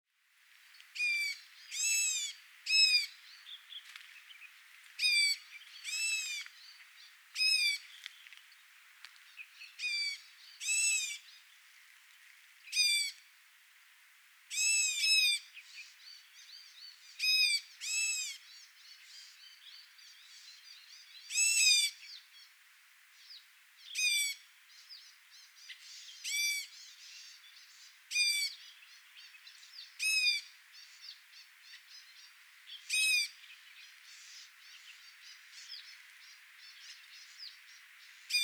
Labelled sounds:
Black Bulbul (Hypsipetes leucocephalus)
- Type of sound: call
- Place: Heilongtan Park, Lijiang, Yunnan, China
- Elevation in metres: 2400
- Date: 2021-07-12 15:00